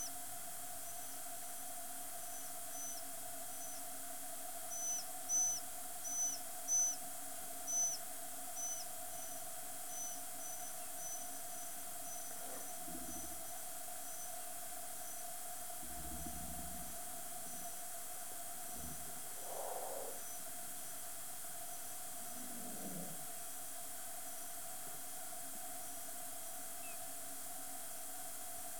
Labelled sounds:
Parnell's Common Mustached Bat (Pteronotus parnellii)
- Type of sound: echolocation
- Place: Montego Bay, St. James Parish, Jamaica
- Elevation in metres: 0
- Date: 2013-12-20 18:24